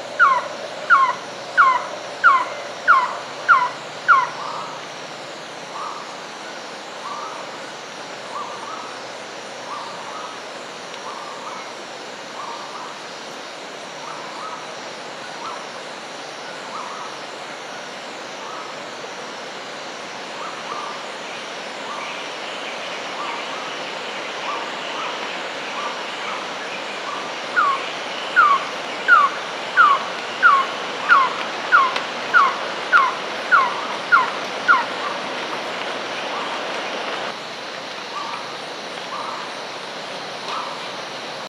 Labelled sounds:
Red-headed Trogon (Harpactes erythrocephalus)
- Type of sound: song